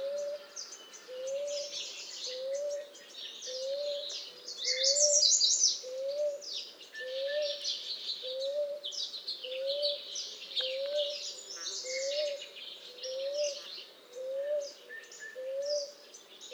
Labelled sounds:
Common Ground Dove (Columbina passerina)
- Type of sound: song